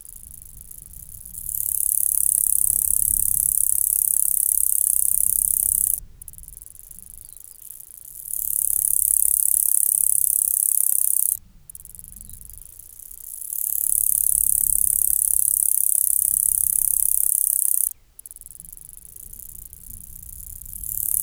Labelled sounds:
Heath Bushcricket (Gampsocleis glabra)
- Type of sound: calling song